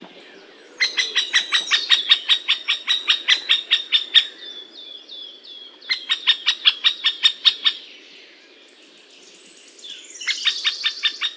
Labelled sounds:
Middle Spotted Woodpecker (Dendrocoptes medius)
- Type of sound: call, song
- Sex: female, male
- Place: Teliţa, Comuna Frecăței, Județul Tulcea, Romania
- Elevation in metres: 170
- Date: 2014-05-04 07:30